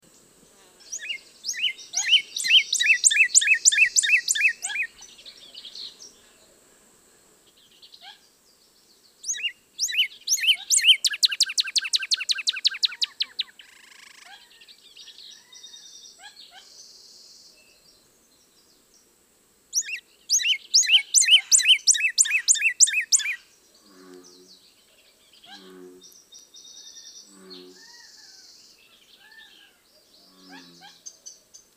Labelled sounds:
Northern Cardinal (Cardinalis cardinalis)
- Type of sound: song
- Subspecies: superbus
- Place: San Bernardino National Wildlife Refuge, Cochise County, Arizona, United States
- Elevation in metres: 1100
- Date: 2021-06-13 08:01